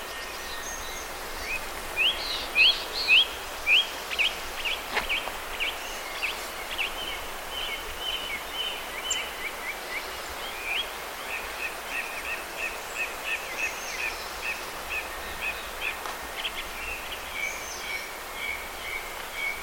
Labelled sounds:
Chinese Thrush (Turdus mupinensis)
- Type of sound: song
- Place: Beishan National Forest Park, Haidong, Qinghai, China
- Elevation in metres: 3200
- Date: 2014-07-01 07:00